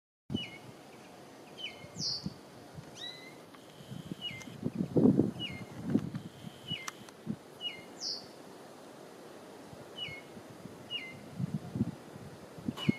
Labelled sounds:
Common Linnet (Linaria cannabina)
- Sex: female
- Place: Bellefontaine, Val-d'Oise, Île-de-France, France
- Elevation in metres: 110
- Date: 2016-08-14 12:47
- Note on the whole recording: female bird song, breeding and looking for pulli who have just leaving the nest